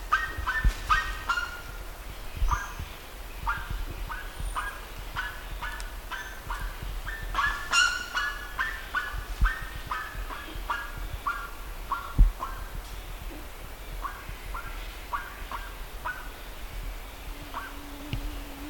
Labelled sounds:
Cauca Guan (Penelope perspicax)